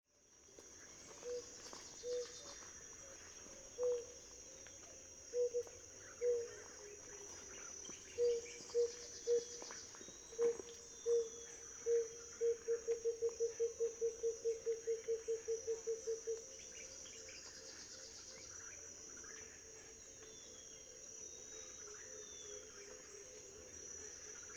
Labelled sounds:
Tambourine Dove (Turtur tympanistria)
- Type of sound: song
- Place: Kakum NP, Ghana
- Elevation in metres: 140
- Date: 2017-11-05 07:34